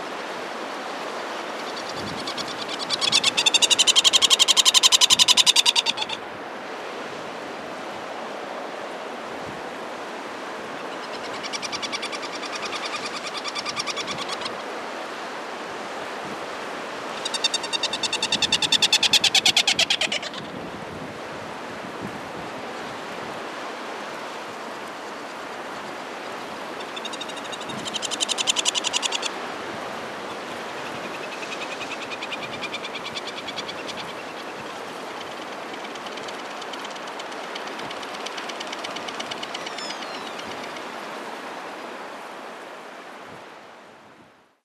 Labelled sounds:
Herald Petrel (Pterodroma heraldica)
- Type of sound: call